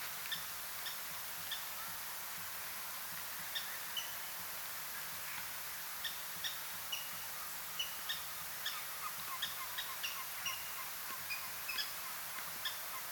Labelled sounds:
Water Rail (Rallus aquaticus)
- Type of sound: call
- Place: Zagreb, City of Zagreb, Croatia
- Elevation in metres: 110
- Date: 2022-12-11 12:30
- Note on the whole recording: XC767387